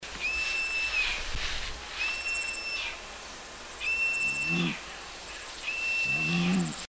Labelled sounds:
Yellow-headed Caracara (Milvago chimachima)
- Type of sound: call
- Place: La Ensenada, Costa Rica
- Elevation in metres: 10
- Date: 2014-01-15 16:00